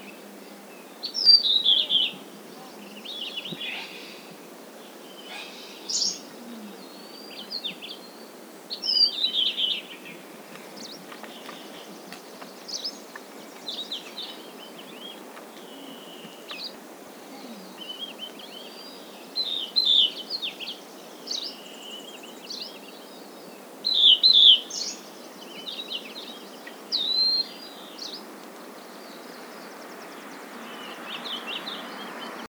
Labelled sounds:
Firethroat (Calliope pectardens)
- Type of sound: song